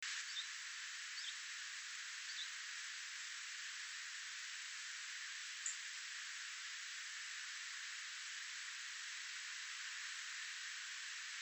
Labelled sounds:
Common Chiffchaff (Phylloscopus collybita)
- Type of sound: call
- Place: augsburg-siebentischwald-ehem. behringer hof, Germany
- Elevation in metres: 500
- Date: 2016-10-13 17:00
- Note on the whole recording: in mixed forest -- this "sound was trapped-session" ...i tried to record "flight calls" -- i fastend some days, for this my 'sennheisser ME 67' >upright < 4 m high.. in a snag-tree. -- all other "non-flight-call" birds were perched also very close to the recorder. >> ...sorry, the sounds of these 'perched birds are even so rather poor', cause the sennheisser ME 67 has "cardioid characteristic"!